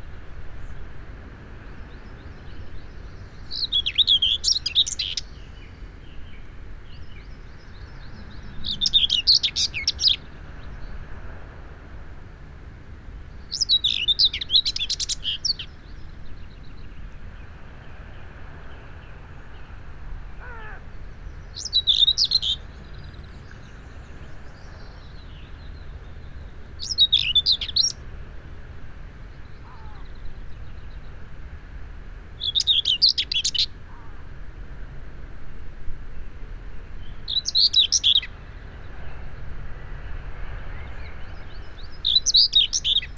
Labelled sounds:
Common Whitethroat (Curruca communis)